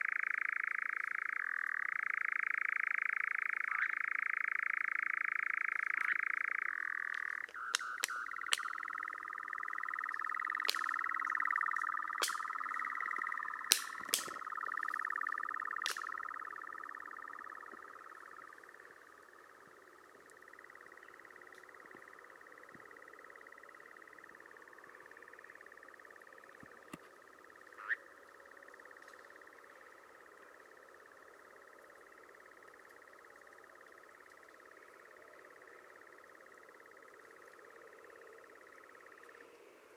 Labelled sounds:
European Nightjar (Caprimulgus europaeus)
- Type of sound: song